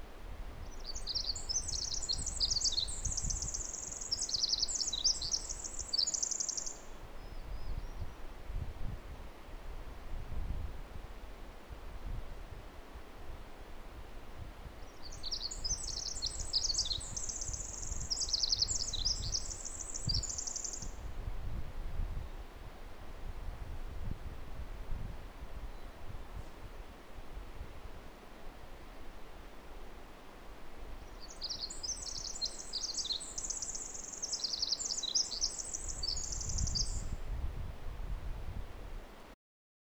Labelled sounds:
Pacific Wren (Troglodytes pacificus)
- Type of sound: song